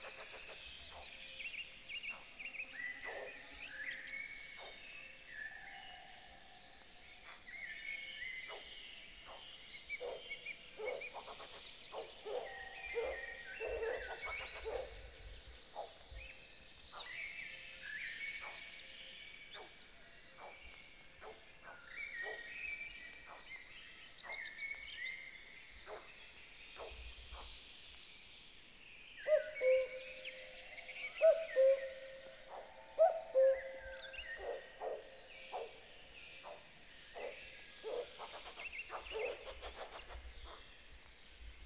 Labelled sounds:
Common Cuckoo (Cuculus canorus)